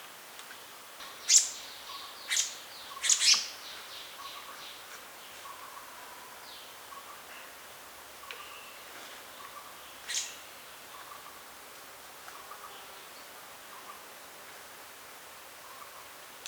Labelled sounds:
Black-naped Monarch (Hypothymis azurea)
- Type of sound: call